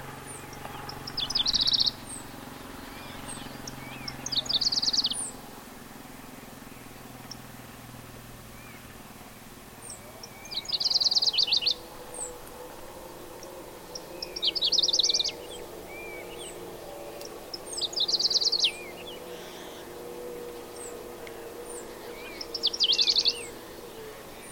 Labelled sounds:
Yellow-streaked Warbler (Phylloscopus armandii)
- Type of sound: song
- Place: Xining, Qinghai, China
- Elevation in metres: 2600
- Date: 2014-07-01 16:00